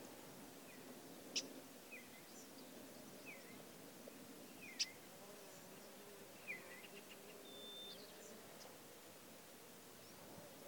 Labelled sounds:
African Rock Pipit (Anthus crenatus)
- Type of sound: song